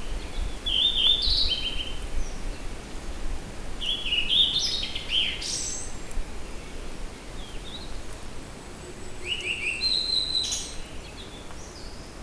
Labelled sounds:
Blue-and-white Flycatcher (Cyanoptila cyanomelana)
- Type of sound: song